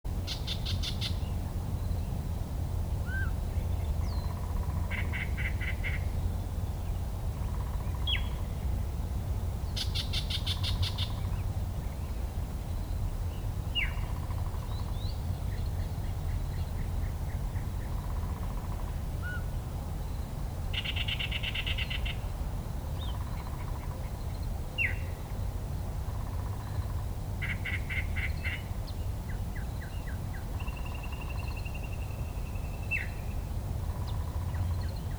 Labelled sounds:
Yellow-breasted Chat (Icteria virens)
- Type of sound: song
- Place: Albuquerque, Bernalillo County, New Mexico, United States
- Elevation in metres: 1500
- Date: 2014-05-24 08:00
- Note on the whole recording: On the east side of the Rio Grande near the Bridge Boulevard overpass in Albuquerque--which accounts for the background "roar"